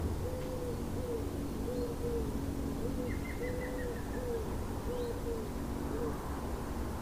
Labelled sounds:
European Green Woodpecker (Picus viridis)
- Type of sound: call
- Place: Buren, Buren, Gelderland, Netherlands
- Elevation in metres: 10
- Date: 2020-08-04 06:50
- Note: De opname is niet aangepast. Biotoop is fruitboomgaard in omgeving van stroomgebied riviertje